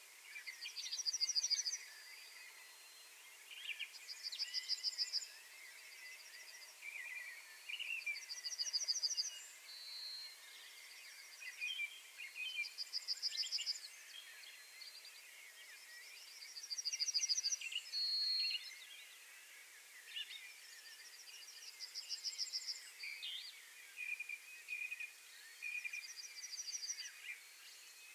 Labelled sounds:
Yellowhammer (Emberiza citrinella)
- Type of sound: song